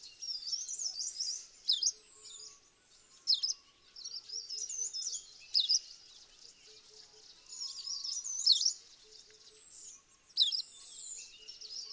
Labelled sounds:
Hume's Leaf Warbler (Phylloscopus humei)
- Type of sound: call